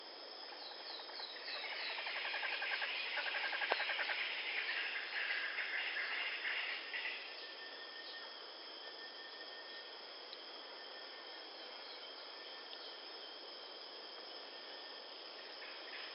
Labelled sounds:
Hildebrandt's Spurfowl (Pternistis hildebrandti)
- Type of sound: song
- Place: Mecula, Niassa, Mozambique
- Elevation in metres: 600
- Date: 2016-12-10 17:59
- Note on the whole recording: Roosting call of a small covey of birds as they flew from a rock pile on top of an inselberg into trees to roost for the night